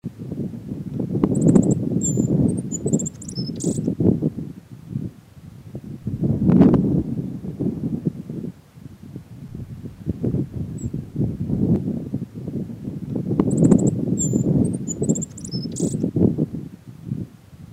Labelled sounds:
Eyrean Grasswren (Amytornis goyderi)
- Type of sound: song
- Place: Cowarie, South Australia, Australia
- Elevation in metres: 30
- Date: 2015-06-06 07:30